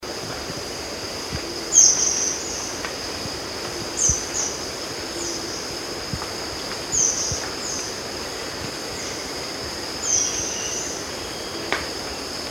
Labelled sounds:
Ornate Stipplethroat (Epinecrophylla ornata)
- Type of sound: song
- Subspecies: saturata
- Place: Napo: Napo Galeras, Ecuador
- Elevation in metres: 1175
- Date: 2005-04-05 09:20